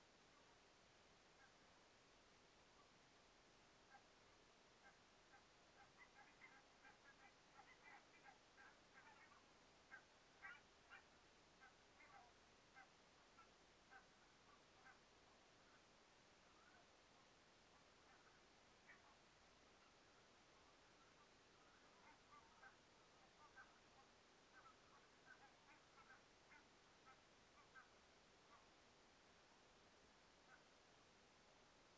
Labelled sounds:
Barnacle Goose (Branta leucopsis)
- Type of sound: nocturnal flight call
- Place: Minnertsga, Waadhoeke, Friesland, Netherlands
- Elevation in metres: 0
- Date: 2021-05-19 01:30